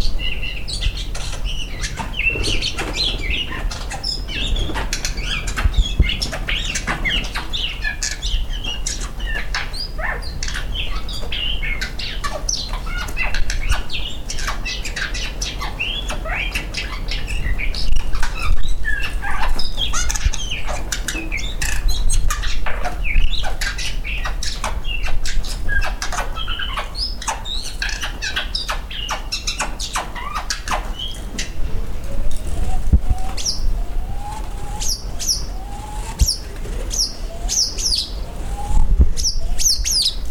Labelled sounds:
White-crowned Wheatear (Oenanthe leucopyga)